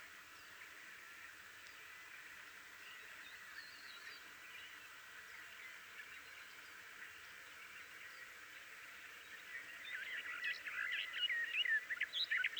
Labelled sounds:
Bendire's Thrasher (Toxostoma bendirei)
- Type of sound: song